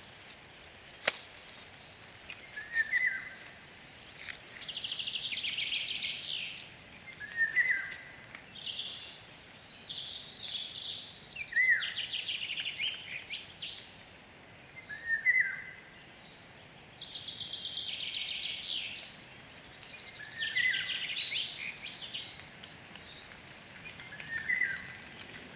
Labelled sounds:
Eurasian Golden Oriole (Oriolus oriolus)
- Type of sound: song